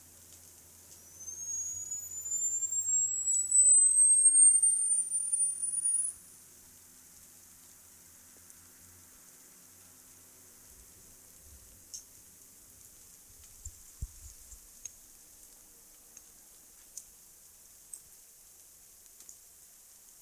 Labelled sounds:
Barred Fruiteater (Pipreola arcuata)
- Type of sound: song